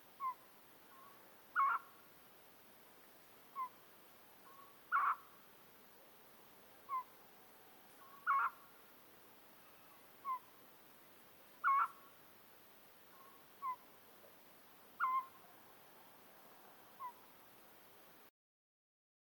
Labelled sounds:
Cyprus Scops Owl (Otus cyprius)
- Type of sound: call